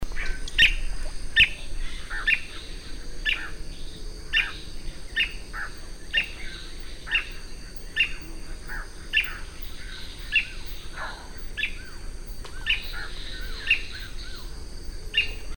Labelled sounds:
Masked Water Tyrant (Fluvicola nengeta)
- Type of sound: call
- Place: Miranda, MS. Refúgio da Ilha, Brazil
- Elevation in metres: 110
- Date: 2013-10-11 18:01
- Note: along levée with water on one side and forest on the other